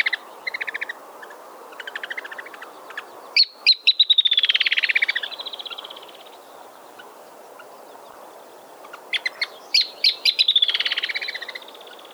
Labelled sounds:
Creamy-crested Spinetail (Cranioleuca albicapilla)
- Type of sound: song